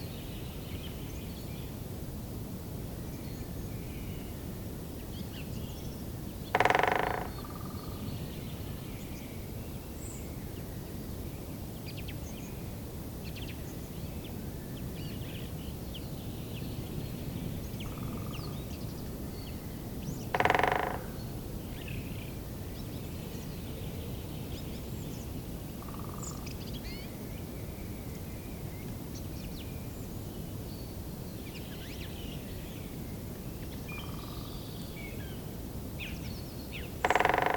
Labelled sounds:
Great Spotted Woodpecker (Dendrocopos major)
- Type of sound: drumming